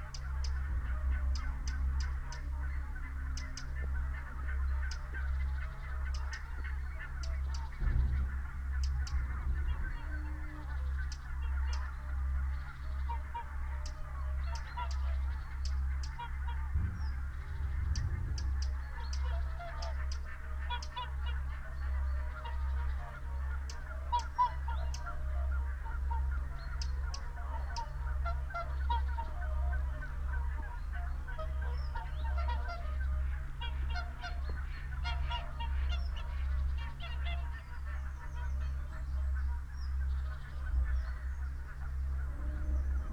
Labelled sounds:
Barnacle Goose (Branta leucopsis)